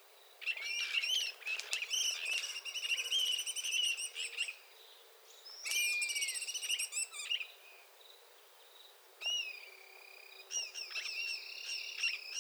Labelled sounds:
Dusky-capped Flycatcher (Myiarchus tuberculifer)
- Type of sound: call